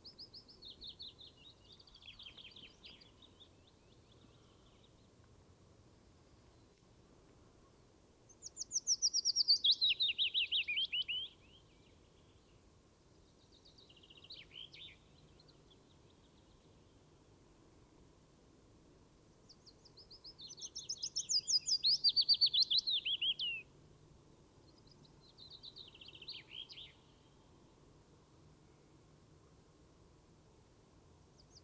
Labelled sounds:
Willow Warbler (Phylloscopus trochilus)
- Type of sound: song